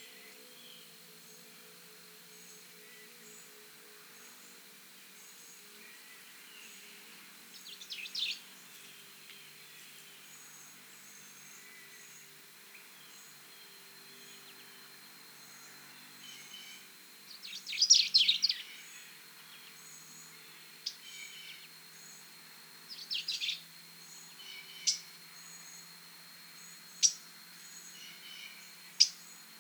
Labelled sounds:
Mourning Warbler (Geothlypis philadelphia)